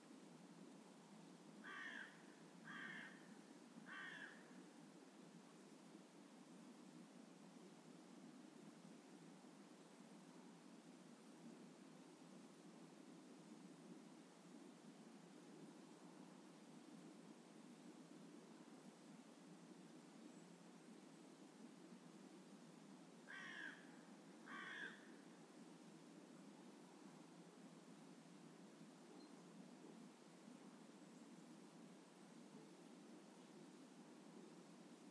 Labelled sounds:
Carrion Crow (Corvus corone)
- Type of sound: call, flight call
- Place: Bobingen / Schwettinger -in Bayern, Germany
- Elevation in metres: 516
- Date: 2020-11-01